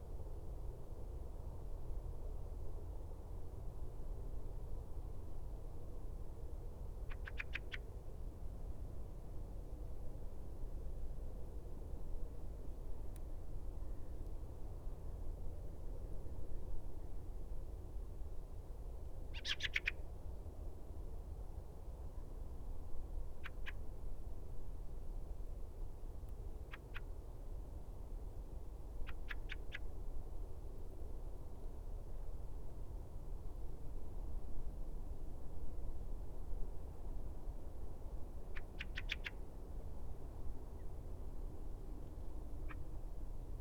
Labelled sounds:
Fieldfare (Turdus pilaris)